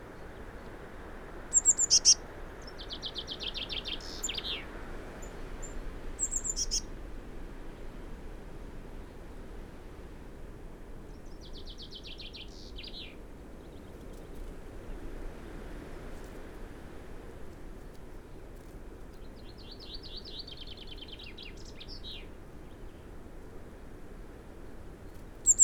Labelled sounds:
Eurasian Blue Tit (Cyanistes caeruleus)
- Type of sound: call